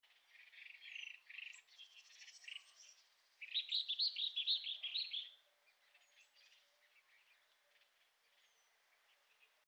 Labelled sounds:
Collared Finchbill (Spizixos semitorques)
- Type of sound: call
- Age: adult
- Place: 浏岛, Shanghai, China
- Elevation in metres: 0
- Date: 2023-03-12 10:06